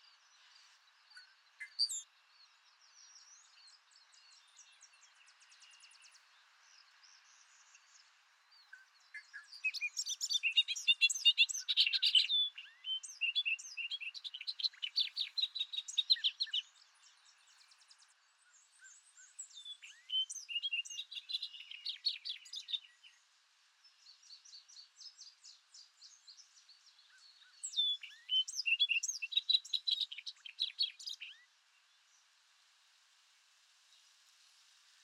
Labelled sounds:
Bobolink (Dolichonyx oryzivorus)
- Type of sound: song